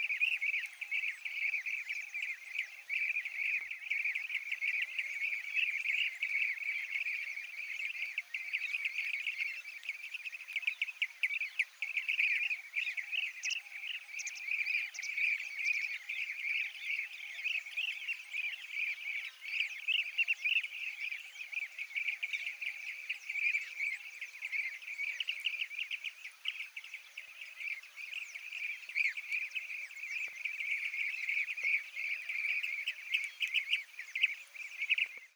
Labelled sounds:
Blue-cheeked Bee-eater (Merops persicus)
- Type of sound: call